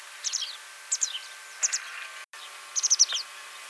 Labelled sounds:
White Wagtail (Motacilla alba)
- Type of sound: flight call
- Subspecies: alba
- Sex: female
- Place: Yotvata, Hevel Eilot, Southern District, Israel
- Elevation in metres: 70
- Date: 2016-04-11 14:06